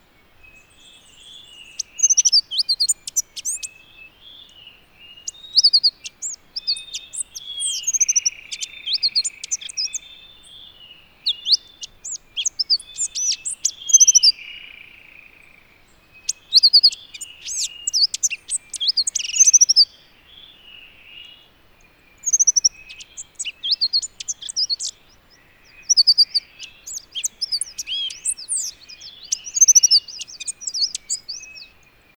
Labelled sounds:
Red-hooded Tanager (Piranga rubriceps)
- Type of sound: song